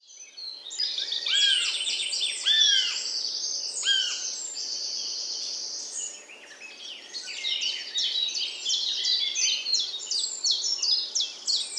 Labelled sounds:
Northern Goshawk (Accipiter gentilis)
- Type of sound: call
- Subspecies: gentilis
- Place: Dorpzicht, De Cocksdorp, Texel, Noord-Holland, Netherlands
- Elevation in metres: 0
- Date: 2020-05-06 07:30
- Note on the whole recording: call of one bird of a breeding pair, near the nest